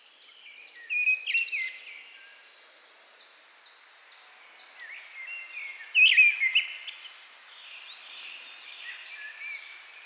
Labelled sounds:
Mistle Thrush (Turdus viscivorus)
- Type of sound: song
- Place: Börimoos (near Windach), Landsberg/Lech, Upper Bavaria, Bavaria, Germany
- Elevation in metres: 600
- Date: 2023-04-19 10:16